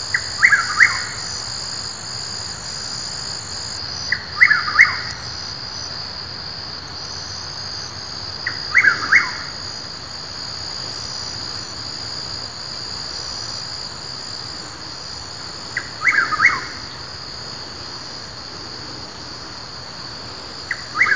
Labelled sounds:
Chuck-will's-widow (Antrostomus carolinensis)
- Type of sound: call